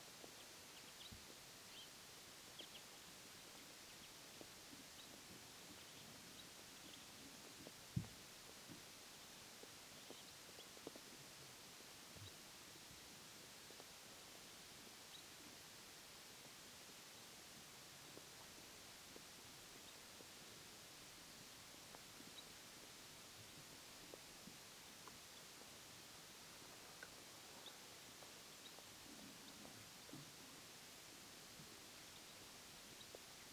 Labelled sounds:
Twite (Linaria flavirostris)